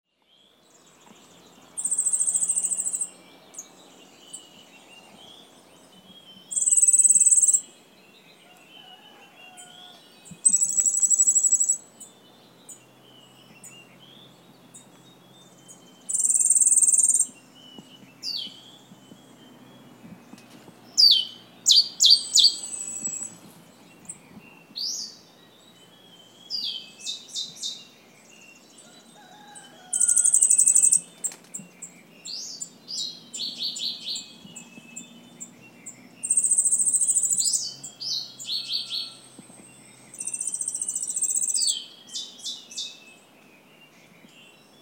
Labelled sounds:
Yellow-faced Grassquit (Tiaris olivaceus)
- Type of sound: song
- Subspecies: pusillus
- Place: Maldonado, Carchi, Ecuador
- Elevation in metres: 1900
- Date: 2014-08-23 07:30